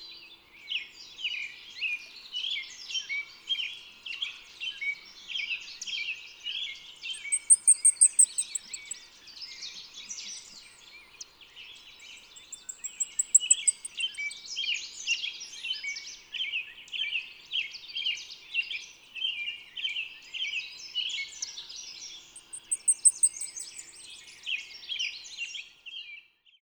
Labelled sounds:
Blackpoll Warbler (Setophaga striata)